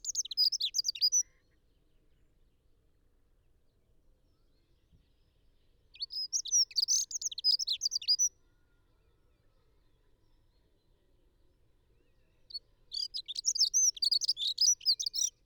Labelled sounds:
Dunnock (Prunella modularis)
- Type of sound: song